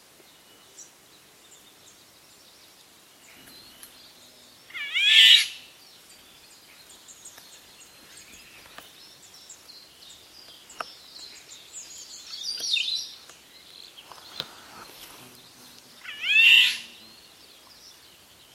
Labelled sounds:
Eurasian Golden Oriole (Oriolus oriolus)